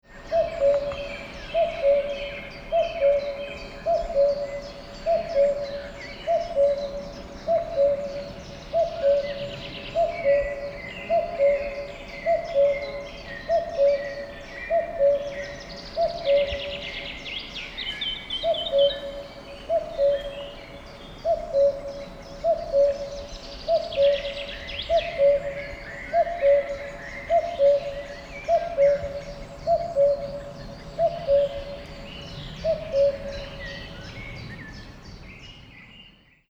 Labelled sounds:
Common Cuckoo (Cuculus canorus)
- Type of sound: song
- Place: Naturpark Stromberg-Heuchelberg, Baden-Württemberg, Germany
- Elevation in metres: 280
- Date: 2015-05-31